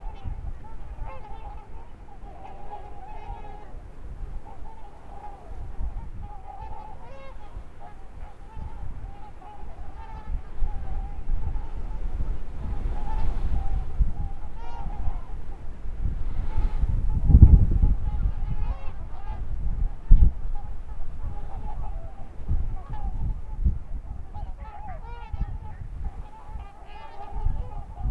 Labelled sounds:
Trumpeter Swan (Cygnus buccinator)
- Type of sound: call
- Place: Swift Dam Area, Pondera County, Montana, United States
- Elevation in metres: 1400
- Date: 2016-11-19 17:33